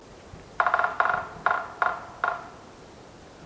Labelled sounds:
Williamson's Sapsucker (Sphyrapicus thyroideus)
- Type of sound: drumming
- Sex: male
- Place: Golden Trout Camp, Golden Trout Wildnerness, Inyo County, California, United States
- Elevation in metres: 3100
- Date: 2016-07-16 11:07
- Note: Recorded in an open forest with foxtail pine and lodgepole pine. There were two males in the area knocking but unfortunately they stopped shortly after I started recording. The bird was about 20 meters from me. Equipment: Sony PCM-M10 recorder and a Sennheiser MKE-400 microphone. Modifications to the file: cropped